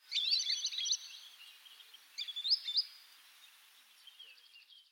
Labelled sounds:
Green Sandpiper (Tringa ochropus)
- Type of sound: flight call
- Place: Marais de la Versoix, Chavannes-de-Bogis, Vaud, Switzerland
- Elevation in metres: 460
- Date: 2016-07-03 09:00